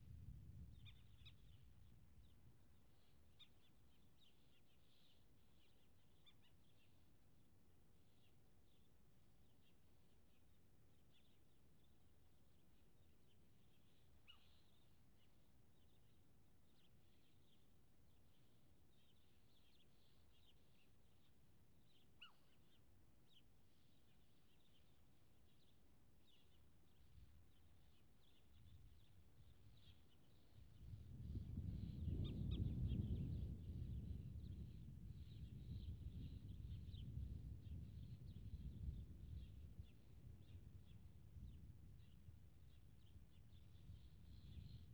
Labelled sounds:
Little Owl (Athene noctua)
- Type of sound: call